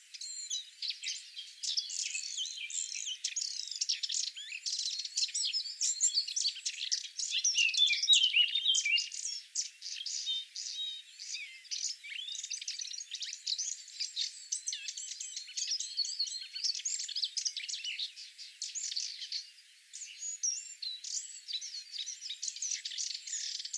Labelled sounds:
Moltoni's Warbler (Curruca subalpina)
- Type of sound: song
- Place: Galéria, Haute-Corse, Corse, France
- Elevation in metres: 240
- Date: 2015-05-09 19:00
- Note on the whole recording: same bird as XC240724